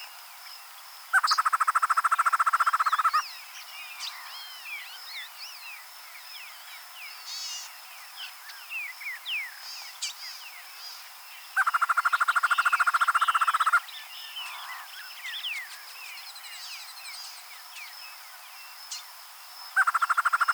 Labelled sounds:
Collared Antshrike (Thamnophilus bernardi)
- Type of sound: song
- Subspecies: shumbae
- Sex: male
- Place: Jaen (near San Agustin), Jaén, Cajamarca, Peru
- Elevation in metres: 800
- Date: 2023-12-12 16:00